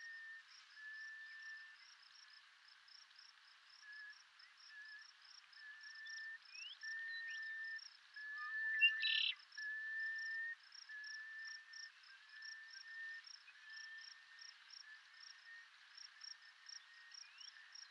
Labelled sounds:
Long-billed Curlew (Numenius americanus)
- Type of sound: song